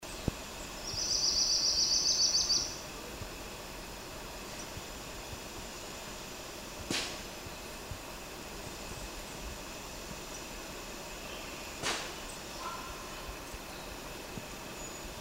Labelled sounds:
Bar-tailed Treecreeper (Certhia himalayana)
- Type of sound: song
- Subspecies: himalayana
- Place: Bhowali, Uttarakhand, India
- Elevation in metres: 1800
- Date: 2011-02-28
- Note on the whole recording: Quite common up here, sang from back of pine but worked it's way around, someone cutting wood in the background